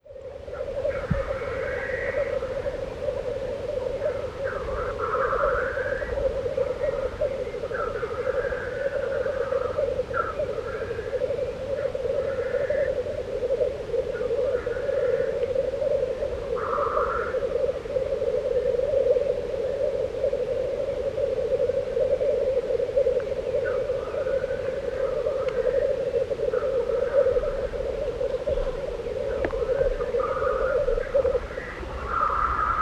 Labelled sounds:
Black Grouse (Lyrurus tetrix)
- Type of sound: song
- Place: Koitjärve, Kuusalu Parish, Harju maakond, Estonia
- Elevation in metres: 80
- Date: 2021-04-29 05:30